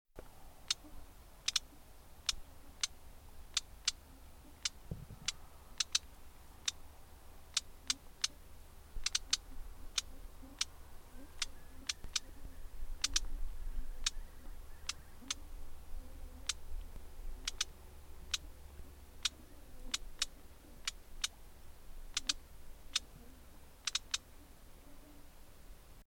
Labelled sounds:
Sedge Warbler (Acrocephalus schoenobaenus)
- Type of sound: call
- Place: Breakish, Isle of Skye, Scotland, United Kingdom
- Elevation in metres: 3
- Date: 2006-08-07 05:30
- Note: Calls of a presumed juvenile